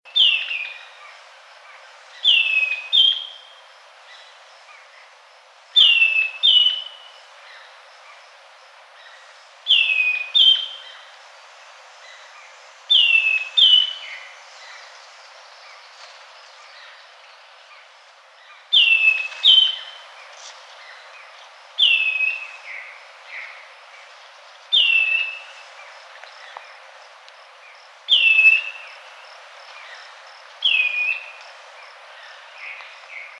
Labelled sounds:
Greenish Schiffornis (Schiffornis virescens)
- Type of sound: song
- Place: Reserva Biológica Augusto Ruschi, Santa Teresa, Espirito Santo, Brazil
- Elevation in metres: 800
- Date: 2004-09-08 00:00